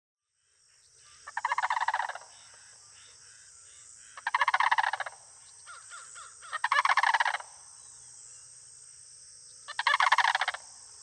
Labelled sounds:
Sandhill Crane (Antigone canadensis)
- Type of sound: call
- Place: River Lakes Conservation Area near Viera, Brevard Co, Florida, United States
- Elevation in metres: 0
- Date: 2013-09-01 07:47
- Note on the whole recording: nearby pair in field